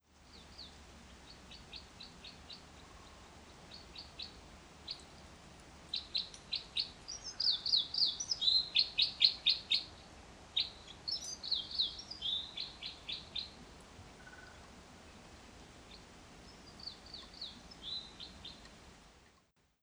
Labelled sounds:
Red Crossbill (Loxia curvirostra)
- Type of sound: flight call, song
- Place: Degersjön, Umeå Municipality, Västerbottens län, Sweden
- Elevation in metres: 50
- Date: 2022-03-22 13:00